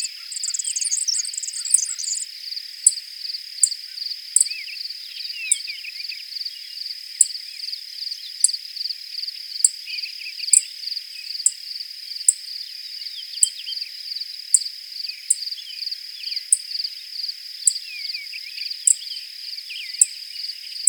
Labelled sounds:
Grasshopper Sparrow (Ammodramus savannarum)